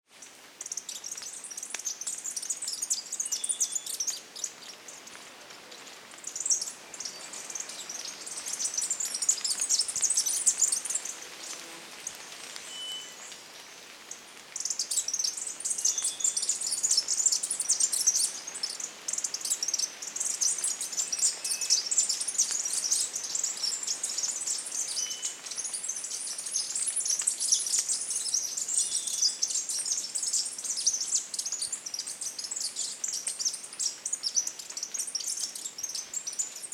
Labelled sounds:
Black-eared Warbler (Basileuterus melanotis)
- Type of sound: song
- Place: Monteverde Cloudforest Reserve, Puntarenas, Costa Rica
- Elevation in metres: 1600
- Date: 2010-03-21 09:35
- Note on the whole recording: Rapid, jumbled song coming from a group of 3-5 individuals. Some light filtering applied